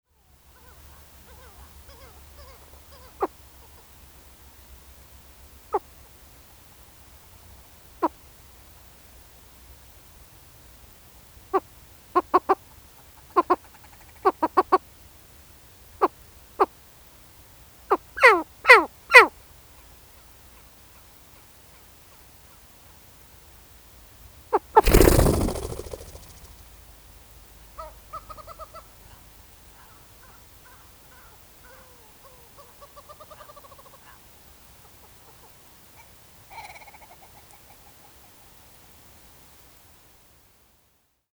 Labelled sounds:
Willow Ptarmigan (Lagopus lagopus)
- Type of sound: call
- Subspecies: scotica
- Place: Isle of Skye Quarry, Holmfirth, West Yorkshire, England, United Kingdom
- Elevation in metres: 440
- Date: 2020-10-01 07:36
- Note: Unattended recording